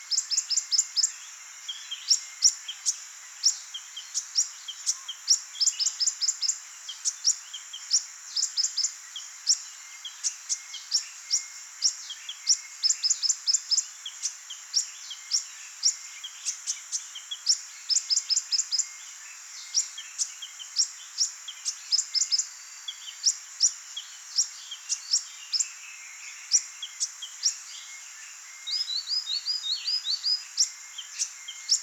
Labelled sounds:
Van Hasselt's Sunbird (Leptocoma brasiliana)
- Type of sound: song